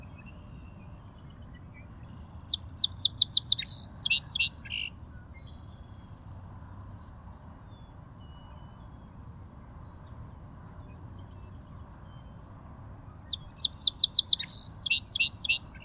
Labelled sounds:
Song Sparrow (Melospiza melodia)
- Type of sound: song
- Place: Kentucky (near Richmond), Madison County, Kentucky, United States
- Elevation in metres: 300
- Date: 2017-06-15 20:30
- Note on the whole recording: Perched on fence about 10 feet away